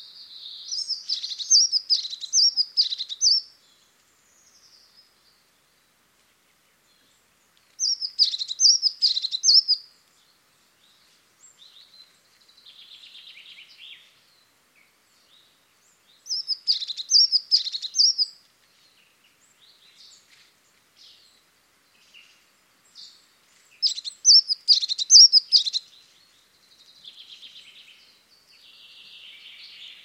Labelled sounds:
European Crested Tit (Lophophanes cristatus)
- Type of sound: song